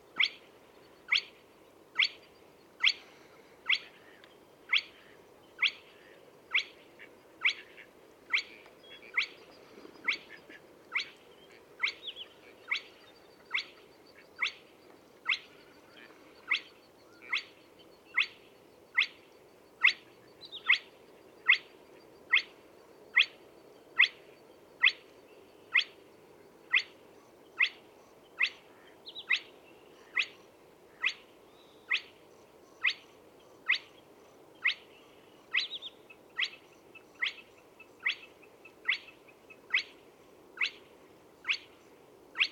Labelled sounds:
Spotted Crake (Porzana porzana)
- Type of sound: song